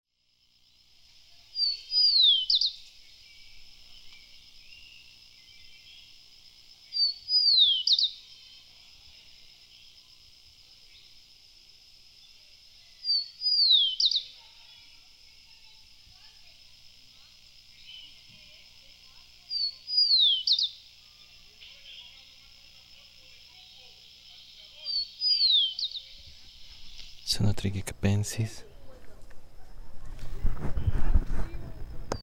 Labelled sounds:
Rufous-collared Sparrow (Zonotrichia capensis)
- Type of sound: song
- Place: Parque El Boqueron, El Salvador
- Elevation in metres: 1800
- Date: 2016-04-16 16:30